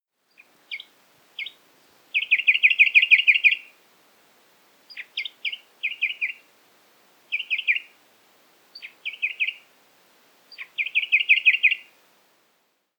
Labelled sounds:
Ashy Tit (Melaniparus cinerascens)
- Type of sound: call
- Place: Karee Kloof Private Nature Reserve, Free State, South Africa
- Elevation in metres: 1400
- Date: 2018-07-19 13:41
- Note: Bird calling roughly 10mts from recorder. Amplification Peak -3.0dB, Noise Reduction 12dB, High Pass Filter 300hz 12dB